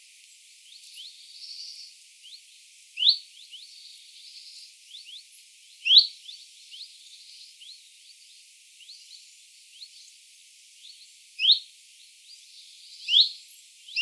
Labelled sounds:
Common Chiffchaff (Phylloscopus collybita)
- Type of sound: call